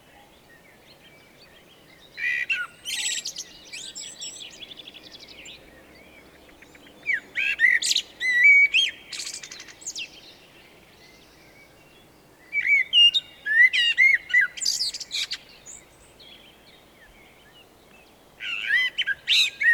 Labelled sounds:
Common Blackbird (Turdus merula)
- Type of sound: song